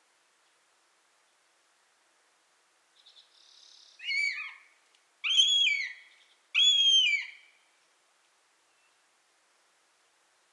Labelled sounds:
Northern Goshawk (Accipiter gentilis)
- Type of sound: begging call